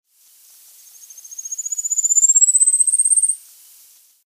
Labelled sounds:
Brown-capped Whitestart (Myioborus brunniceps)
- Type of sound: song
- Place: Acambuco, Tartagal, Salta, Argentina
- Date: 2005-05-10